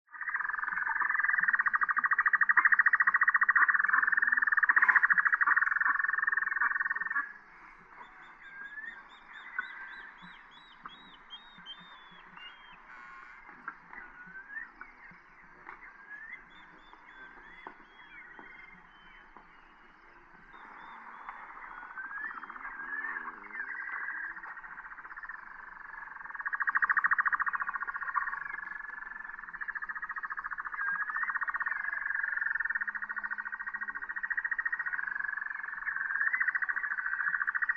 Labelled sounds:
Square-tailed Nightjar (Caprimulgus fossii)